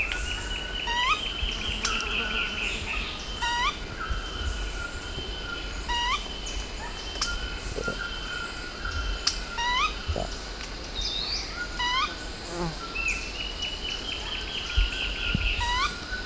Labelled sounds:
Ruddy Spinetail (Synallaxis rutilans)
- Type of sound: call
- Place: Bolivia Noel Kempff Mercado National Park, Los Fierros, Bolivia
- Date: 2002-10-28 07:30